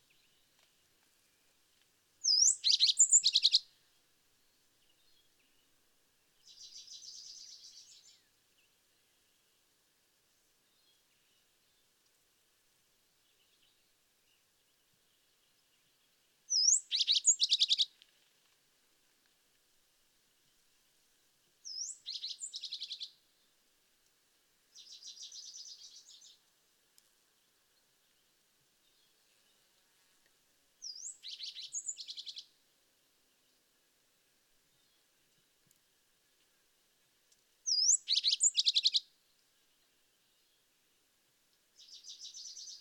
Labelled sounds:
Oaxaca Sparrow (Aimophila notosticta)
- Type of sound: song
- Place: Oax, Mex, arroyo Guacamayas, Mexico
- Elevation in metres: 2700
- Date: 2021-06-22 12:00